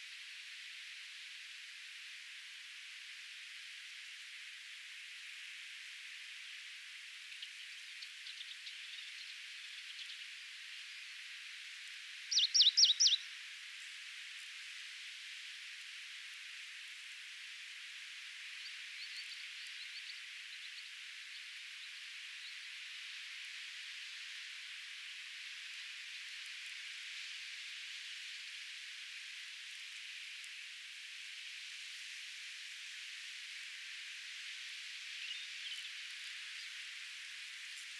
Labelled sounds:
Dusky Warbler (Phylloscopus fuscatus)
- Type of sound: song